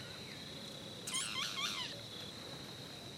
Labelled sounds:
Boat-billed Flycatcher (Megarynchus pitangua)
- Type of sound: call
- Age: adult
- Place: Caturaí-Goiás Rio dos peixes, Brazil
- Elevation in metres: 700
- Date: 2023-05-09 7:28
- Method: in the hand